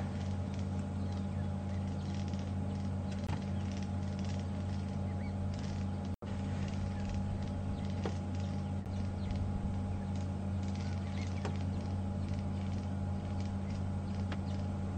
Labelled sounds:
White-crested Helmetshrike (Prionops plumatus)
- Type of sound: call